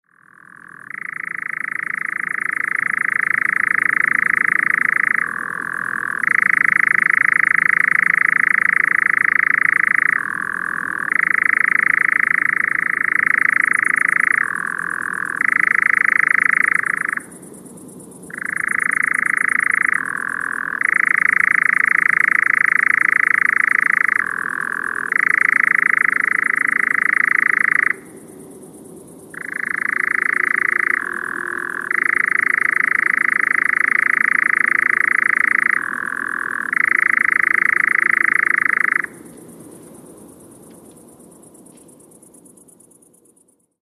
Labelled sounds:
European Nightjar (Caprimulgus europaeus)
- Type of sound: song
- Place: Viernheimer Heide, Germany
- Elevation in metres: 98
- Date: 2010-07-18 22:20